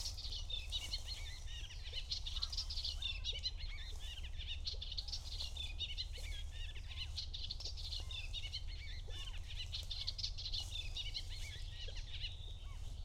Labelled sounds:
Eastern Olivaceous Warbler (Iduna pallida)
- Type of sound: song
- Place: Holmögadd, Västerbottens län, Sweden
- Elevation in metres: 0
- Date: 2019-06-07 11:00